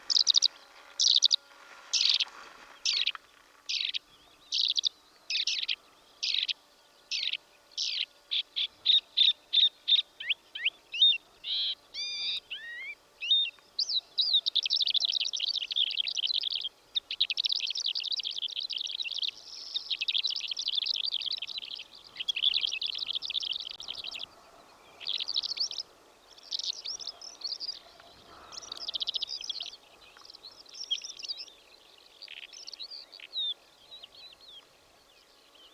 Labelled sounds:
Mediterranean Short-toed Lark (Alaudala rufescens)
- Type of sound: song
- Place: Campo de Belchite (near Codo), Zaragoza, Aragon, Spain
- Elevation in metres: 260
- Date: 2022-05-17 20:00